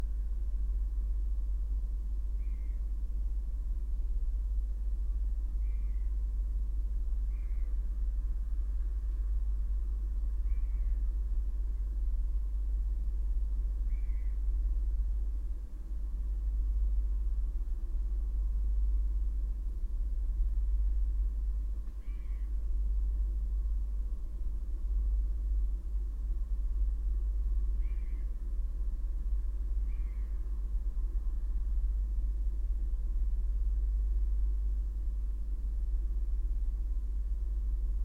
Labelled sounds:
Black-headed Gull (Chroicocephalus ridibundus)
- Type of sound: nocturnal flight call
- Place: Great Britain, North Yorkshire, England, United Kingdom
- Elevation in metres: 30
- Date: 2020-09-07 22:00